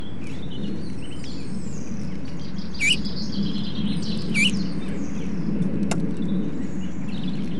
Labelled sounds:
Eurasian Bullfinch (Pyrrhula pyrrhula)
- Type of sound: call
- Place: Ireland (near Cobh), Cork, County Cork, Ireland
- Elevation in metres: 30
- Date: 2021-02-25 10:00